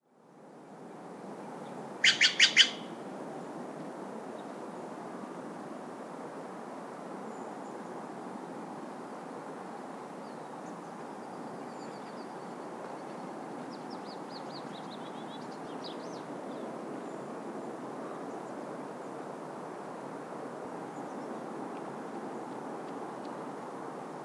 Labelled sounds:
Steller's Jay (Cyanocitta stelleri)
- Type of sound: call, chuckle
- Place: Cambria, San Luis Obispo County, California, United States
- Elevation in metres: 70
- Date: 2022-06-11 18:22